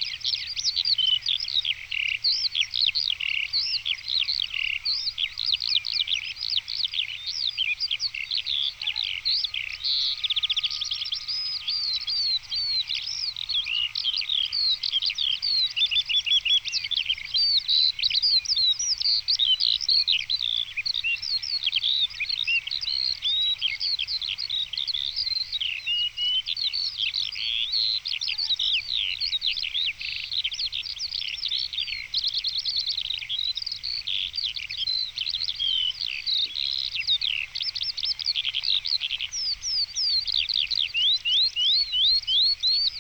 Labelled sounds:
Eurasian Skylark (Alauda arvensis)
- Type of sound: song